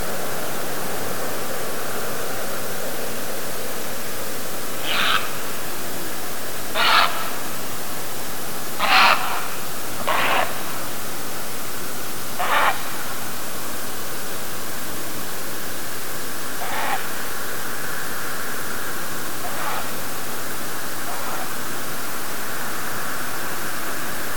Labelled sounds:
Grey Heron (Ardea cinerea)
- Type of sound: nocturnal flight call
- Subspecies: cinerea
- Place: IJsselstein, IJsselstein, Utrecht, Netherlands
- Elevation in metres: 0
- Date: 2021-03-25 00:24
- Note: It does sound like a heron but I'm not sure. Any ideas?